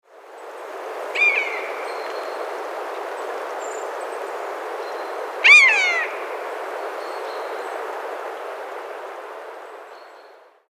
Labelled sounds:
Common Buzzard (Buteo buteo)
- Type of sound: flight call
- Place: Naturpark Stromberg-Heuchelberg, Baden-Württemberg, Germany
- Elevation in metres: 300
- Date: 2015-01-11
- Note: Soaring low over mixed forest. Late morning. Windy